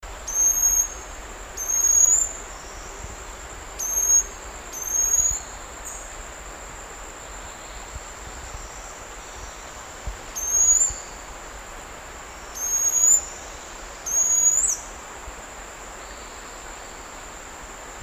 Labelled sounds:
Sao Tome Shorttail (Motacilla bocagii)
- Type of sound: song
- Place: Monte Carmo, Sao Tome
- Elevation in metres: 300
- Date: 2016-08-11 12:00
- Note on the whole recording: Altitude and location are approximate